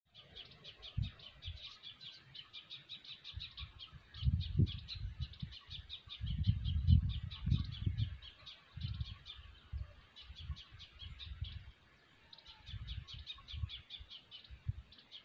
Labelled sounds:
Scarlet-chested Sunbird (Chalcomitra senegalensis)
- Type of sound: call
- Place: Oldonyosambu, Arusha, Tanzania
- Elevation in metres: 1800
- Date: 2020-12-17 11:02